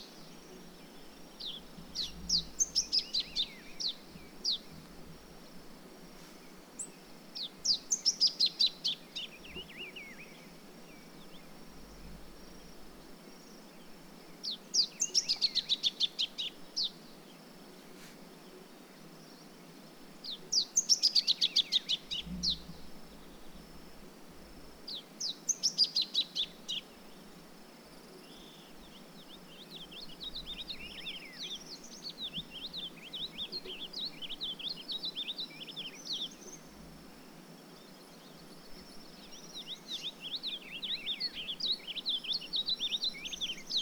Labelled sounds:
Southern Yellowthroat (Geothlypis velata)
- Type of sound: song